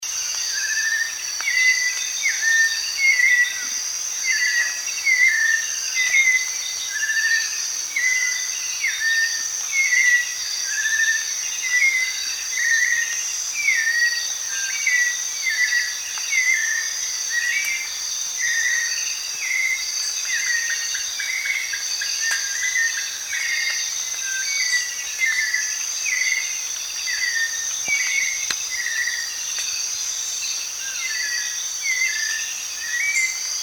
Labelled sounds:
White-necked Thrush (Turdus albicollis)
- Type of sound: song
- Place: Estação Ecológica de Murici, Alagoas, Brazil
- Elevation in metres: 110
- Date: 1998-03-23 05:16